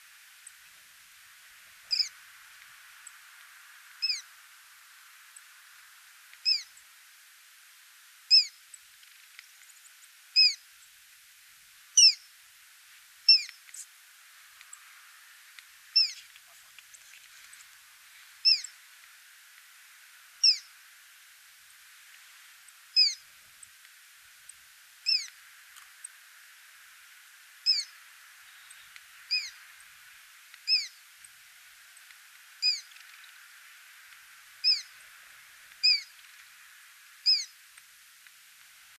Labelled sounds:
Ochre-browed Thistletail (Asthenes coryi)